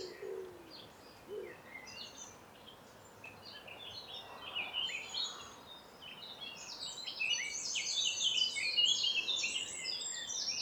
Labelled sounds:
Common Wood Pigeon (Columba palumbus)
- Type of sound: song